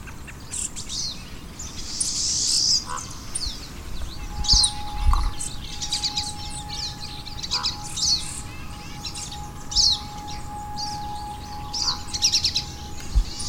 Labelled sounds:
Pine Siskin (Spinus pinus)
- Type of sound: call